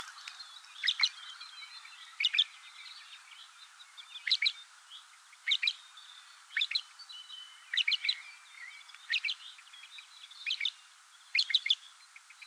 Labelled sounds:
Great Grey Shrike (Lanius excubitor)
- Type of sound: alarm call, call, song
- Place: Uden, Maashorst - Slabroekse hei, Netherlands
- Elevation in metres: 20
- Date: 2016-04-01 19:24
- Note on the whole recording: Migrant that stayed in this area from 23rd of October to April 6th. In the last week of its winter stay it started to sing perched in a birch in the last rays of sun, before it visited its roosting tree